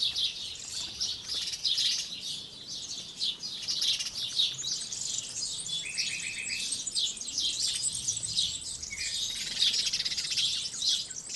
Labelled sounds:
House Sparrow (Passer domesticus)